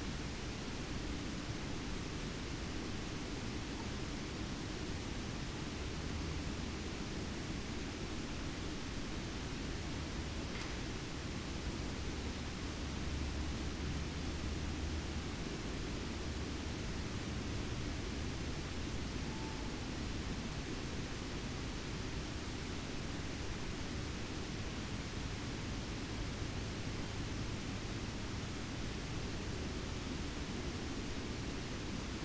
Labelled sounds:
Tawny Owl (Strix aluco)
- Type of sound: song